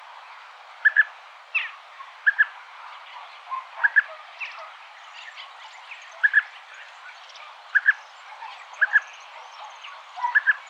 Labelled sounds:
European Bee-eater (Merops apiaster)
- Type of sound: call, calls from a perch
- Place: Poussan, Hérault, Occitanie, France
- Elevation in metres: 50
- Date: 2017-05-25 17:00